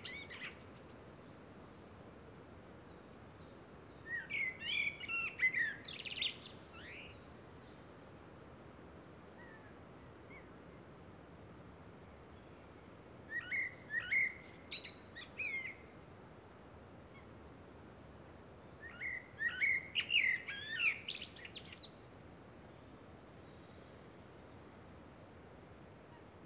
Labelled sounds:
Common Blackbird (Turdus merula)
- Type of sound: song